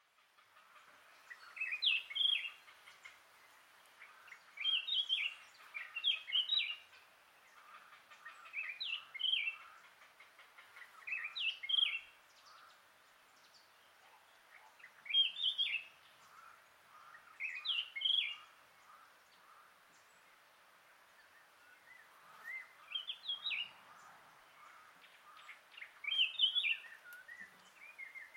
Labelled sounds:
Rüppell's Robin-Chat (Cossypha semirufa)
- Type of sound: song
- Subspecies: intercedens
- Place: Maruri, Nairobi, Kenya
- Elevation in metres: 1600
- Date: 2015-12-06 10:00